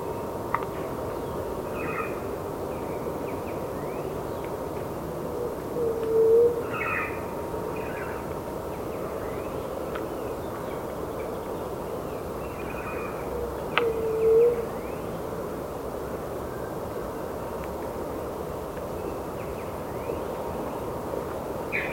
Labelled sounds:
White-tipped Dove (Leptotila verreauxi)
- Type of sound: song